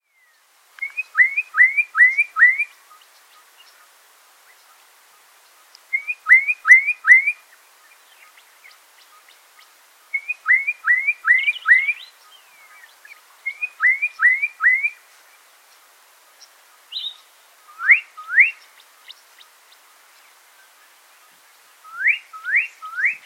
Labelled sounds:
Olive Bushshrike (Chlorophoneus olivaceus)
- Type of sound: song
- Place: Buffalo City Metropolitan Municipality (near Kayser`s Beach), Amatole, Eastern Cape, South Africa
- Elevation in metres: 30
- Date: 2021-10-19 06:54